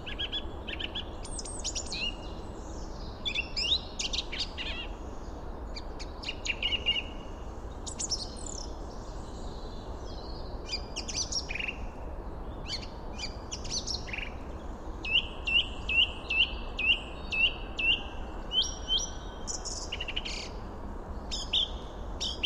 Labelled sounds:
Song Thrush (Turdus philomelos)
- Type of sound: song